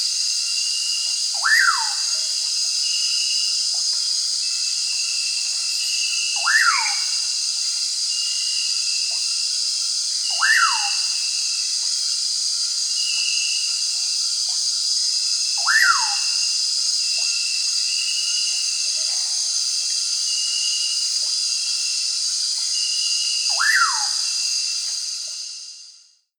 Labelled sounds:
Pauraque (Nyctidromus albicollis)
- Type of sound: song
- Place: Sani Lodge, Sucumbíos, Ecuador
- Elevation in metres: 240
- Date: 2019-06-13 19:00